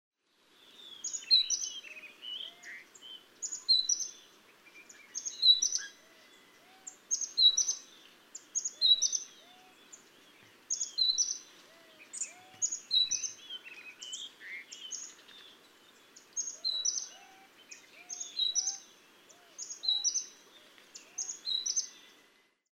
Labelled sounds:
Himalayan Black-lored Tit (Machlolophus xanthogenys)
- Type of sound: song
- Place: Pangot, Uttarakhand, India
- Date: 2019-04-12 17:30